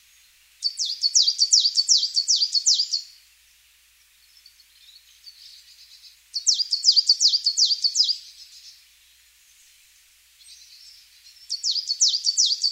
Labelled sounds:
Coal Tit (Periparus ater)
- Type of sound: song